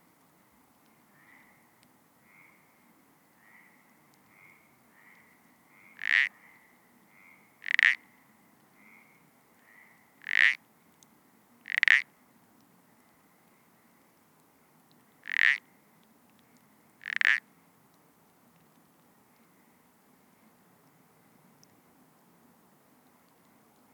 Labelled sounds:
Parsley Frog (Pelodytes punctatus)
- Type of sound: advertisement call